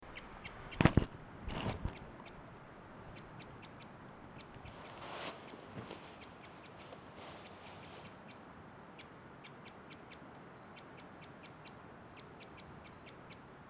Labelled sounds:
Parrot Crossbill (Loxia pytyopsittacus)
- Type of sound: alarm call
- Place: Karwia, pucki, pomorskie, Poland
- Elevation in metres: 1
- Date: 2017-11-07 14:00